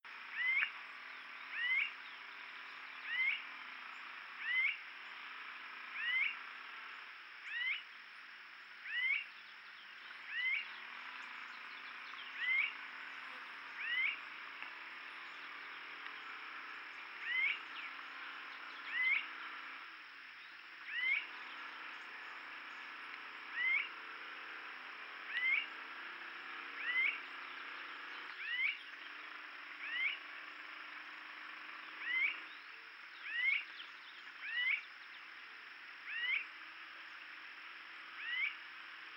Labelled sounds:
Rufous-capped Antshrike (Thamnophilus ruficapillus)
- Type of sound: alarm call
- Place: Doctor Manuel Belgrano, Jujuy, Argentina
- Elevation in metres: 1500
- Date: 2015-03-09 09:00
- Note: Grabado en Finca Cuyaya - Vocalización de Alarma ante mi presencia. JUJUY Yungas - Macho Filmado y Fotografiado